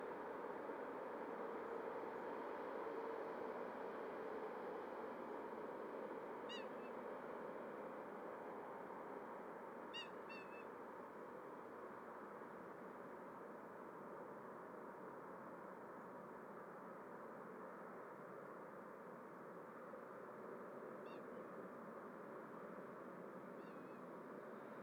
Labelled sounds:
Eurasian Coot (Fulica atra)
- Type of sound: nocturnal flight call
- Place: Karlstad, Karlstad, Värmlands län, Sweden
- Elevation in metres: 60
- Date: 2021-04-20 01:00